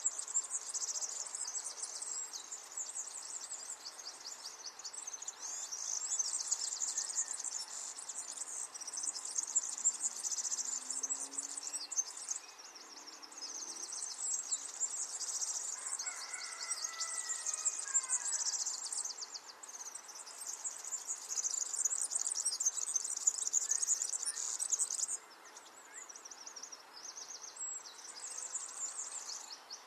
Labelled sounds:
European Serin (Serinus serinus)
- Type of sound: song